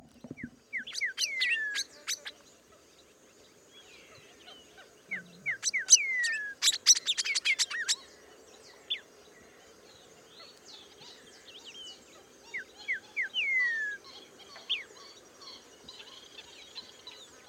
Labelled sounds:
Blue-grey Saltator (Saltator coerulescens)
- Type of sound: call, duet
- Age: adult
- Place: Mercedes Department, Corrientes, Argentina
- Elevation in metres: 70
- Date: 2022-12-13 18:00